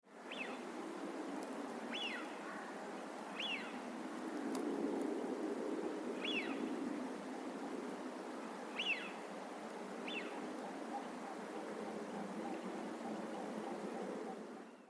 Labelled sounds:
Eurasian Wigeon (Mareca penelope)
- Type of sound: call
- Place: Marais de l'Etournel, Pougny, Ain, France
- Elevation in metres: 340
- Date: 2009-02-19 16:30